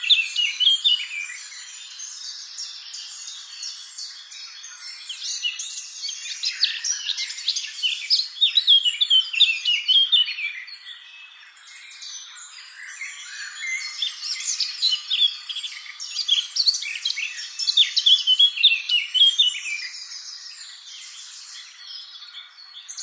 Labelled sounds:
Eurasian Blackcap (Sylvia atricapilla)
- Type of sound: song